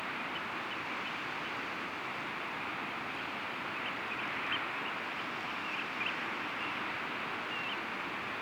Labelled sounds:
Common Ringed Plover (Charadrius hiaticula)
- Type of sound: complex calls, nocturnal flight call
- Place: Île-de-Sein, Finistère, Bretagne, France
- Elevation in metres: 0
- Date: 2019-10-09 01:00